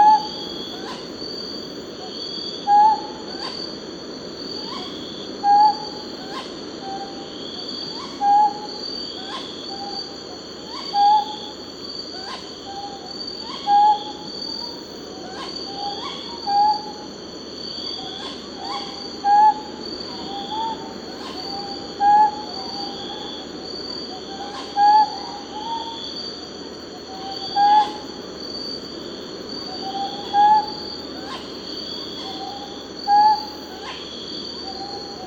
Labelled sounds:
Ryukyu Scops Owl (Otus elegans)